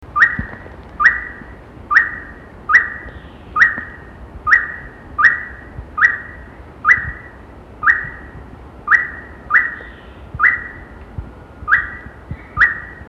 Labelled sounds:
Cryptic Antthrush (Chamaeza meruloides)
- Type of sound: call
- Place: ReBio Tinguá - Petrópolis - RJ, Brazil
- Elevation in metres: 1000
- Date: 2006-05-27 08:00